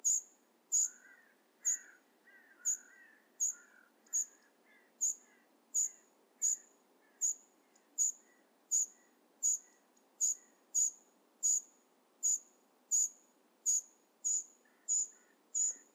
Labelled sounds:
Common Cuckoo (Cuculus canorus)
- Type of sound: call
- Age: juvenile
- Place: Oder-Spree (near Spreenhagen), Brandenburg, Germany
- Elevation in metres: 40
- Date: 2023-08-27 05:47